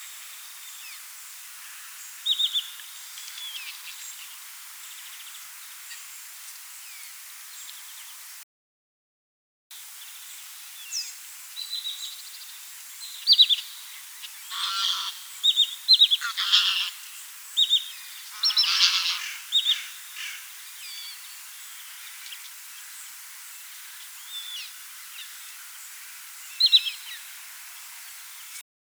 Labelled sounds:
Wood Sandpiper (Tringa glareola)
- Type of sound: flight call